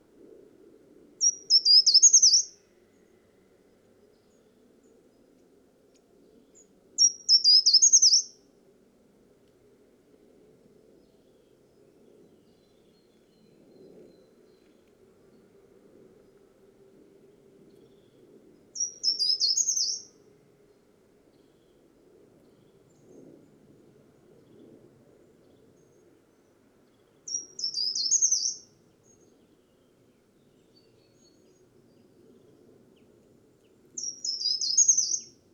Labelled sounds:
Short-toed Treecreeper (Certhia brachydactyla)
- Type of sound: song
- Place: Le Beausset, Var, Provence-Alpes-Côte d'Azur, France
- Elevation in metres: 360
- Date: 2018-03-31 10:00